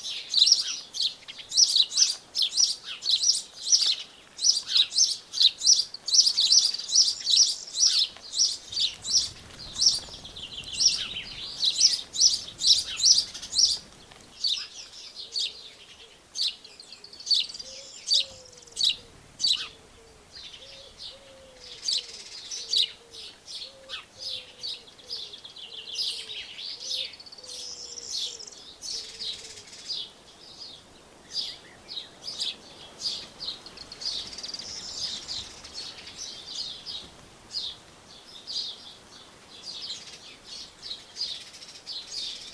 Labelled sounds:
House Sparrow (Passer domesticus)